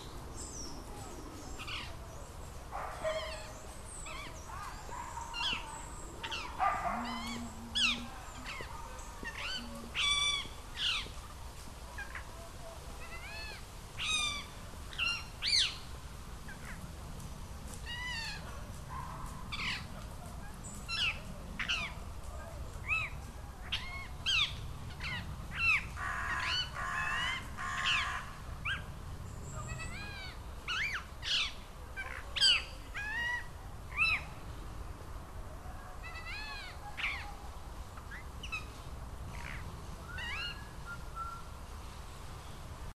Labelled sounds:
Rose-ringed Parakeet (Psittacula krameri)
- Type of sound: call